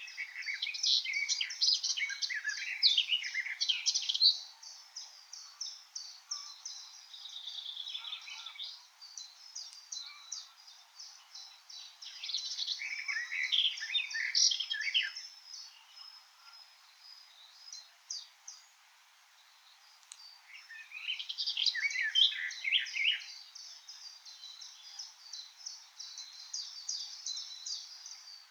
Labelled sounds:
Garden Warbler (Sylvia borin)
- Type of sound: song